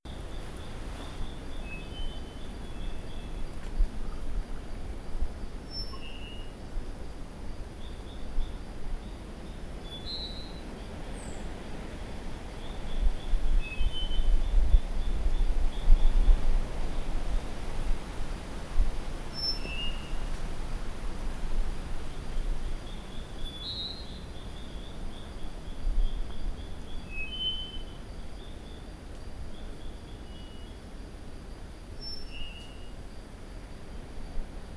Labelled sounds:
Varied Solitaire (Myadestes coloratus)
- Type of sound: song
- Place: Cerro Chucanti, Darien Province, Panama
- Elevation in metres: 900
- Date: 2018-03-30 16:11
- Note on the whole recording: Solitaire was out of view, but probably was the same bird as in XC408890 and XC408891. Recording was normalized to -3dB, but not noise-reduced (I didn't want to risk losing any of the song's quality)